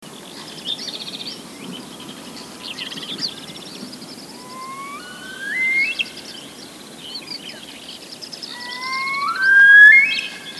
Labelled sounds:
Caspian Snowcock (Tetraogallus caspius)
- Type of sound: song
- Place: Çamardı, Nigde, Turkey
- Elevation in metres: 3500
- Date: 2000-05-08 16:00